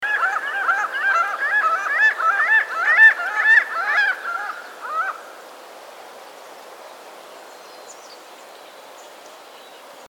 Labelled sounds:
Augur Buzzard (Buteo augur)
- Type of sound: flight call
- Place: PDs Patch, W of Arusha, Arusha Region, Tanzania
- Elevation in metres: 1400
- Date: 2017-11-07 12:51